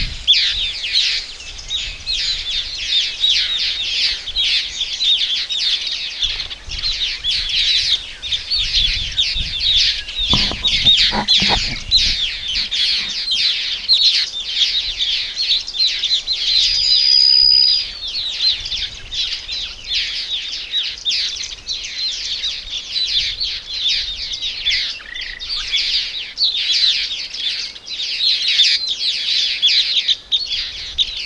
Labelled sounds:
South African Cliff Swallow (Petrochelidon spilodera)